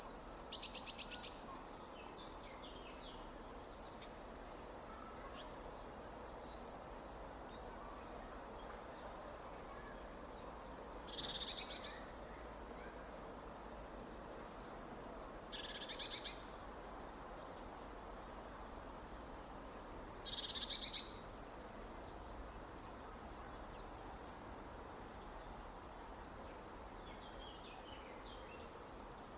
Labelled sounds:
Eurasian Blue Tit (Cyanistes caeruleus)
- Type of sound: song
- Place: Estuário do Âncora, Caminha, Viana do Castelo, Portugal
- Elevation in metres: 0
- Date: 2022-08-08 19:27